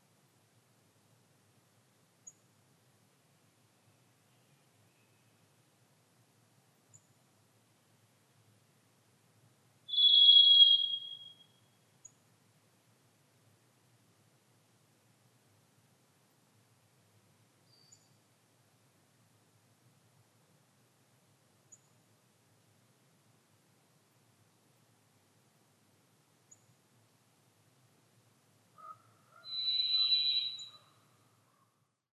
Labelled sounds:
Varied Thrush (Ixoreus naevius)
- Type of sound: song